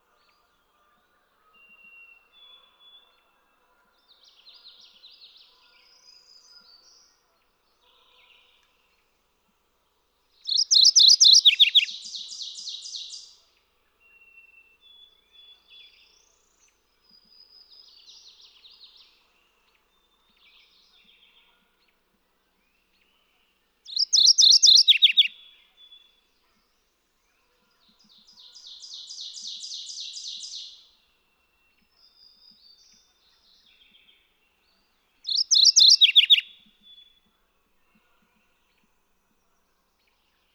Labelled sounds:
Mourning Warbler (Geothlypis philadelphia)
- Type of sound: song